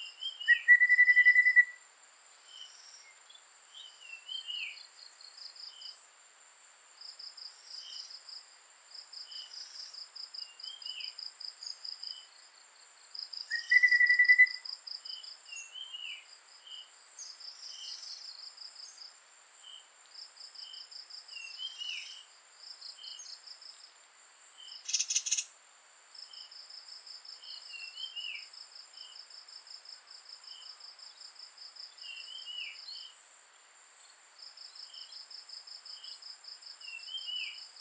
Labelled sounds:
Buff-chested Babbler (Cyanoderma ambiguum)
- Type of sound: song